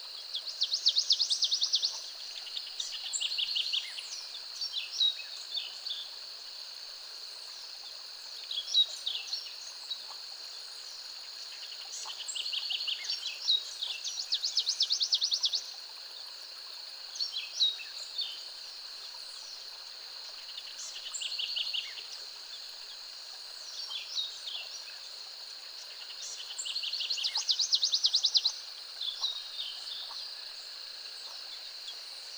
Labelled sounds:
Hooded Yellowthroat (Geothlypis nelsoni)
- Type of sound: song